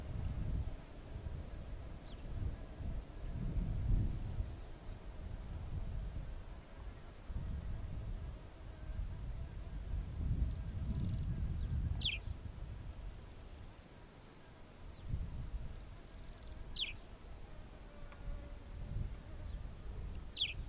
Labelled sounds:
Kenya Sparrow (Passer rufocinctus)
- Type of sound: song
- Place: Nairobi National Park, Kenya
- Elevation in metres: 1500
- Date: 2013-05-25 14:00